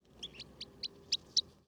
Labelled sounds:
Sanderling (Calidris alba)
- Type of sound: flight call
- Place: Bajo Guadalquivir (near Farm colony La Algaida), Cádiz, Andalusia, Spain
- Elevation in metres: 0
- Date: 2022-12-29 09:30